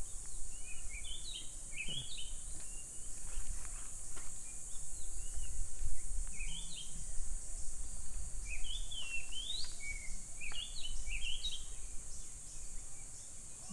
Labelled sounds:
Philippine Magpie-Robin (Copsychus mindanensis)